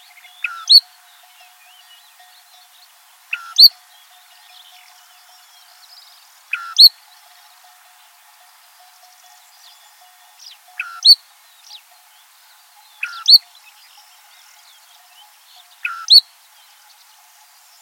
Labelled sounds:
Iberian Grey Shrike (Lanius meridionalis)
- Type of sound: call